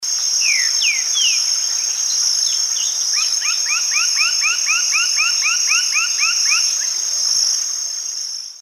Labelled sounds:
Lineated Woodpecker (Dryocopus lineatus)
- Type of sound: song
- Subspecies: erythrops
- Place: Ubatuba, SP. Corcovado, Brazil
- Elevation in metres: 40
- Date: 1996-11-16 08:00